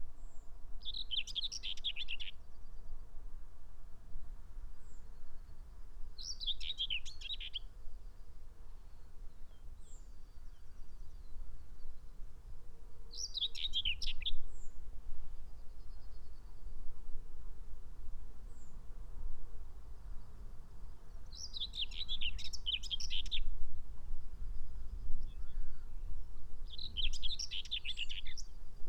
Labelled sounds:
Common Whitethroat (Curruca communis)
- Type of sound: song